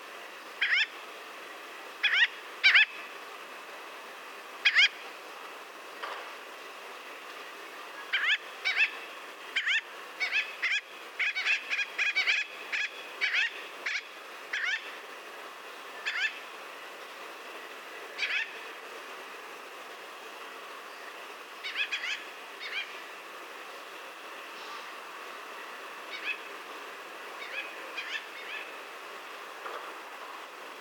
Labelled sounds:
Gull-billed Tern (Gelochelidon nilotica)
- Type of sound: nocturnal flight call